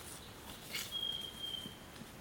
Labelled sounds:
Green Hylia (Hylia prasina)
- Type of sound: call
- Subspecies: prasina
- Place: Kibale (near Bigodi), Kamwenge, Western Region, Uganda
- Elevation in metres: 1200
- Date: 2023-07-02 09:30